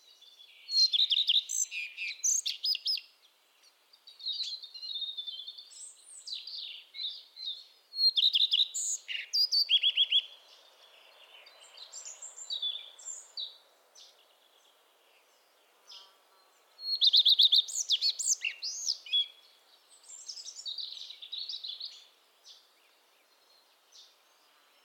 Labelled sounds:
Common Redstart (Phoenicurus phoenicurus)